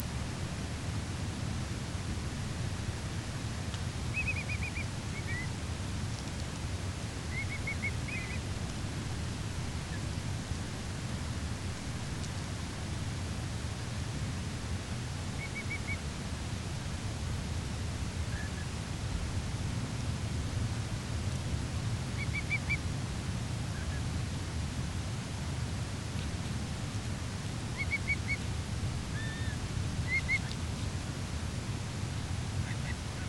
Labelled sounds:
Eurasian Whimbrel (Numenius phaeopus)
- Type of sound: nocturnal flight call
- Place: Tory Island, County Donegal, County Donegal, Ireland
- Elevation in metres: 10
- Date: 2021-09-06 03:00